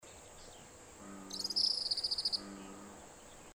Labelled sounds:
Tropical Kingbird (Tyrannus melancholicus)
- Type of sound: call
- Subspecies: satrapa
- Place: San Bernardino National Wildlife Refuge, Cochise County, Arizona, United States
- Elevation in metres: 1100
- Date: 2011-07-06 06:23
- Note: 4th recording of this individual on this date; one regular call